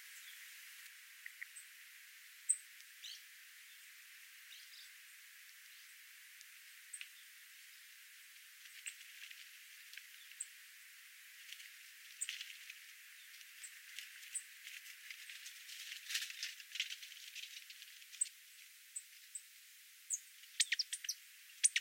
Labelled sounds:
Golden-crowned Tanager (Iridosornis rufivertex)
- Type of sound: call